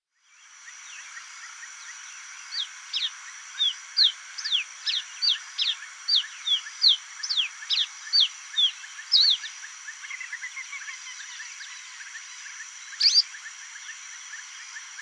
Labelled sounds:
Chestnut-bellied Seedeater (Sporophila castaneiventris)
- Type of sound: song
- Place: Tarapoto, San Martín, Peru
- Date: 2008-01-01 18:45
- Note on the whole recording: ID certainty 100%. (Archiv. tape 524 side A track 166 seq. A)